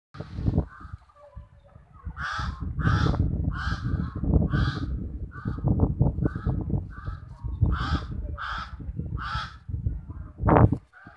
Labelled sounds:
Pied Crow (Corvus albus)
- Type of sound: call
- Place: ngaramtoni, arusha, Tanzania
- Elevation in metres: 1400
- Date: 2017-06-13 14:15